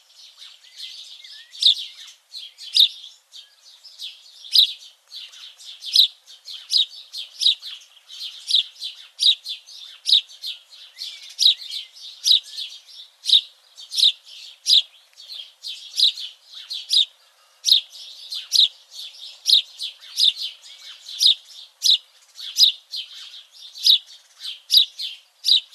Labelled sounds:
House Sparrow (Passer domesticus)